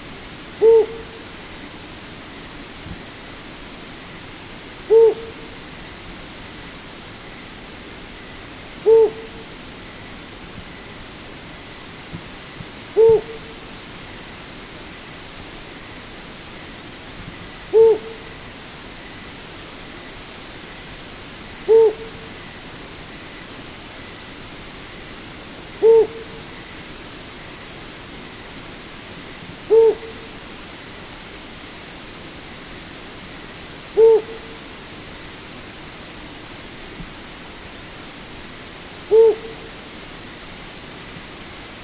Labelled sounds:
Flammulated Owl (Psiloscops flammeolus)
- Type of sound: call